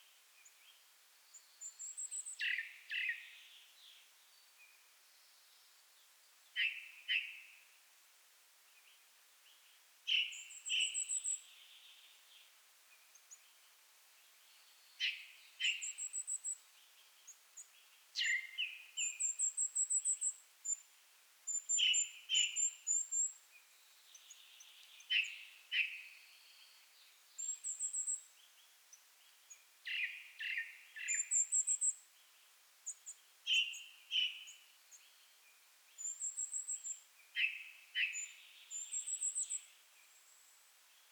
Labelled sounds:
Ring Ouzel (Turdus torquatus)
- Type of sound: song